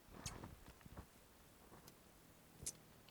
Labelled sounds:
Royal Sunangel (Heliangelus regalis)
- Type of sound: call
- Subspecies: regalis
- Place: 'Tepui' above cabañas Yankuam, Zamora-Chinchipe, Ecuador
- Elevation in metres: 1800
- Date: 2009-04-21 14:30